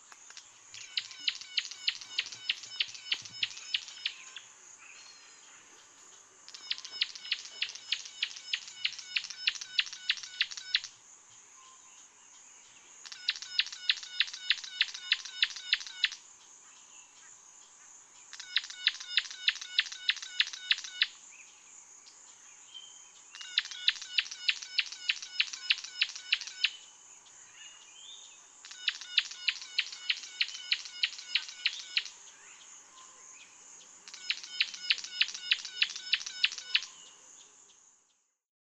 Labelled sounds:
Grey-backed Camaroptera (Camaroptera brevicaudata)